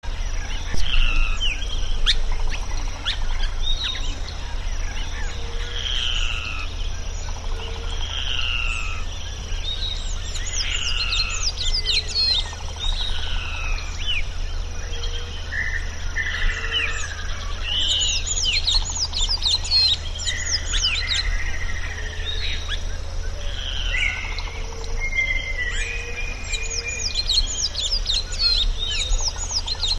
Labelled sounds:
Ocellated Crake (Micropygia schomburgkii)
- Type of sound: song
- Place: ribeirão dos Porcos, Pedro Afonso, Tocantins, Brazil
- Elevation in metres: 280
- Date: 2010-09-24 06:00